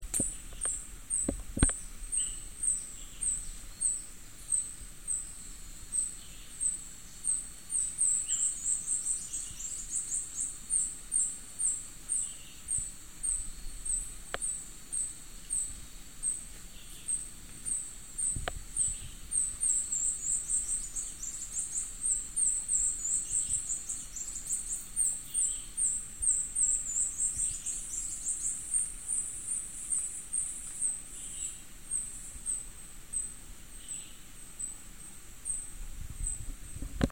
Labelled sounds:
Minute Hermit (Phaethornis idaliae)
- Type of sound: song
- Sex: male
- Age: adult
- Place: Casimiro de Abreu, State of Rio de Janeiro, Brazil
- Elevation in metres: 50
- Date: 2023-10-08 09:51